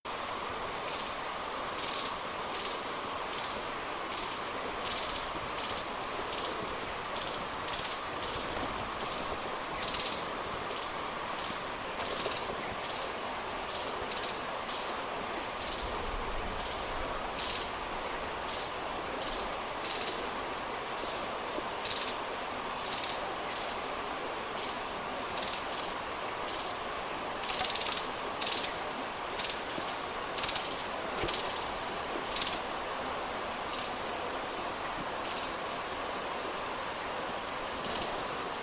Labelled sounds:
Dwarf Longbill (Oedistoma iliolophus)
- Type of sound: alarm call, call
- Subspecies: iliolophus
- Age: adult
- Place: Lookout Trail, Varirata NP, Kairuku-Hiri, Central Province, Papua New Guinea
- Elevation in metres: 750
- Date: 2010-07-24 09:00
- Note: Unusually vocal and calling very nicely, a long series for once, so often just a quick flight call with this species